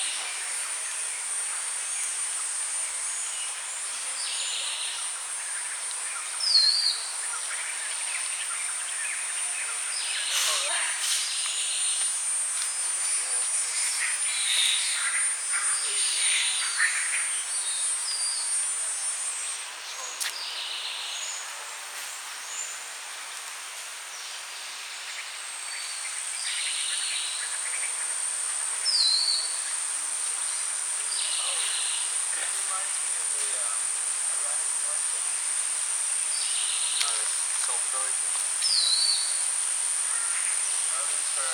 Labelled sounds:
Greenish Elaenia (Myiopagis viridicata)
- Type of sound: song
- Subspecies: pacifica
- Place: Parque Natural Balboa, San Salvador, El Salvador
- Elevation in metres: 1000
- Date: 2018-05-08 09:30